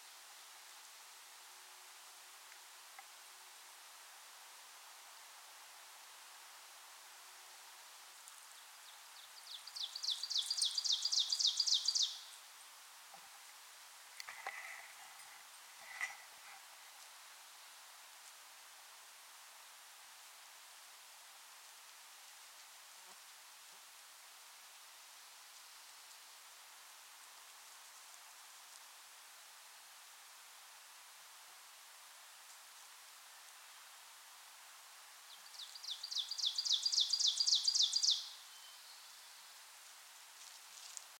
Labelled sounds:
Ovenbird (Seiurus aurocapilla)
- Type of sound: song